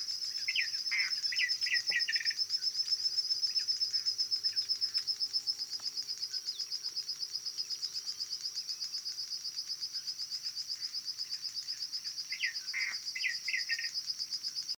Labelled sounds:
Many-colored Rush Tyrant (Tachuris rubrigastra)